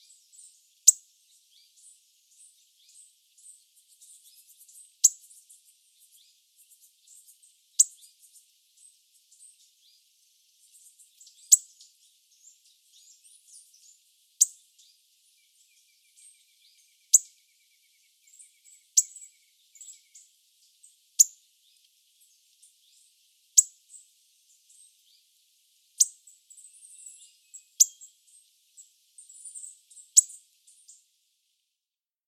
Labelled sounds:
Grey-hooded Bush Tanager (Cnemoscopus rubrirostris)
- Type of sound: call
- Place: Cajanuma, Podocarpus NP, Ecuador
- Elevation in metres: 2500
- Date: 2014-12-21 08:00